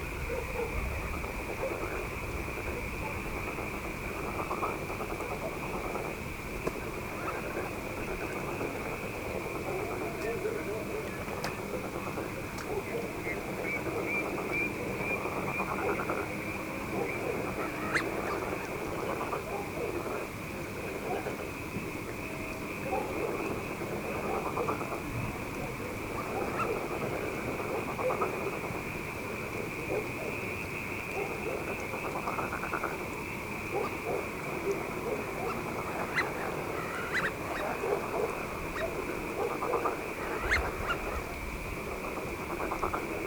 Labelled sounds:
Eurasian Wigeon (Mareca penelope)
- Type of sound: call